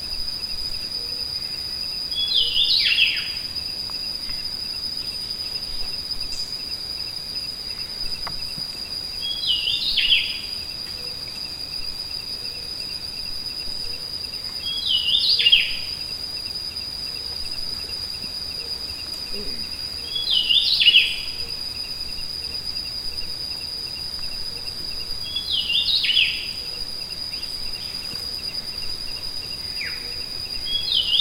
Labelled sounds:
Speckle-breasted Wren (Pheugopedius sclateri)
- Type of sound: long song